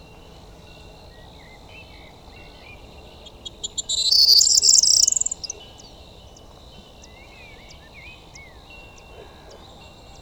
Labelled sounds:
Corn Bunting (Emberiza calandra)
- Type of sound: song